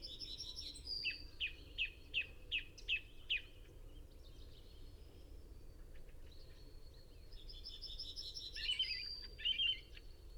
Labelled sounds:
Song Thrush (Turdus philomelos)
- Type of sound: song